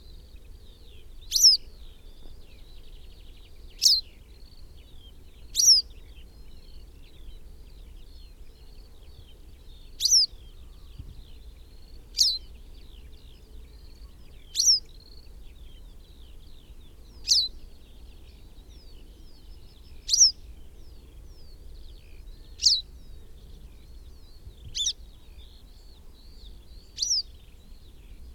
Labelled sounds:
Western Yellow Wagtail (Motacilla flava)